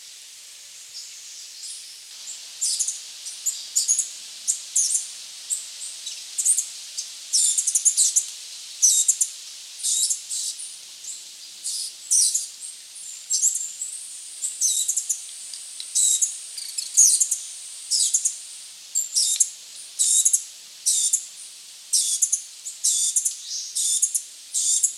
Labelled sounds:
Red-necked Tanager (Tangara cyanocephala)